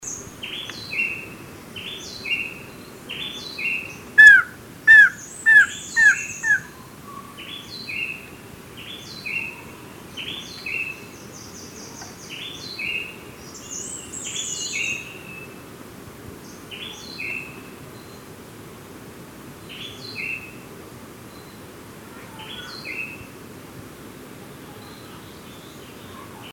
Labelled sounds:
Grey-breasted Wood Wren (Henicorhina leucophrys)
- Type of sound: song
- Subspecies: leucophrys
- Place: Zamora-Chinchipe: Chinapinza at 1700 m, Ecuador
- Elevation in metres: 1700
- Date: 1990-09-19